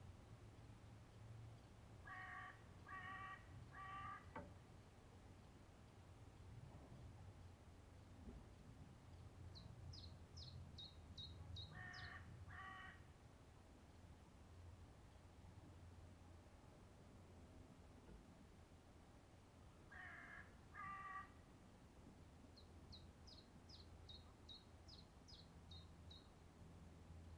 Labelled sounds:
Carrion Crow (Corvus corone)
- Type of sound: call